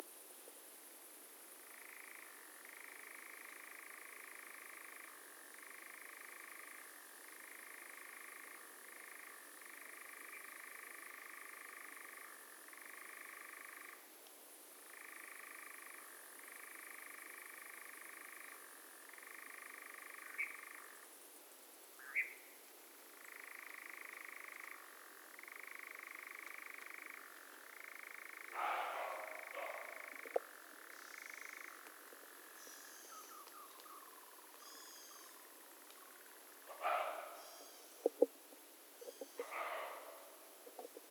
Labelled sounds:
European Nightjar (Caprimulgus europaeus)
- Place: Hezingen, Tubbergen, Overijssel, Netherlands
- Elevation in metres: 70
- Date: 2020-07-18 22:00
- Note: volume added, pops and clicks from recorder handling removed, highpass filter